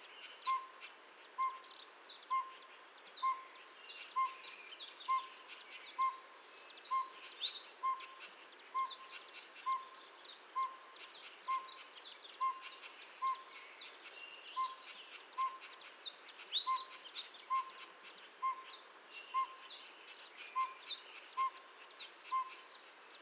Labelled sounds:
Northern Pygmy Owl (Glaucidium californicum)
- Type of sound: song